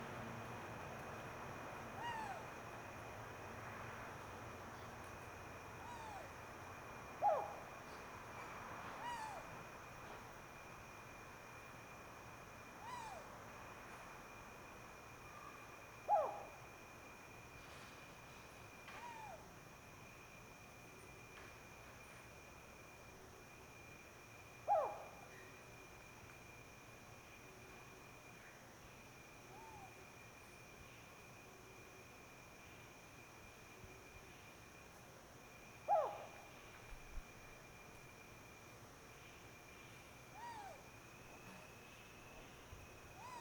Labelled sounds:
Collared Scops Owl (Otus lettia)
- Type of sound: call, song
- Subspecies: glabripes
- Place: Taiwan (near Jiji), Nantou County, Taiwan Province, Taiwan
- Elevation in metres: 260
- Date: 2021-03-10 18:58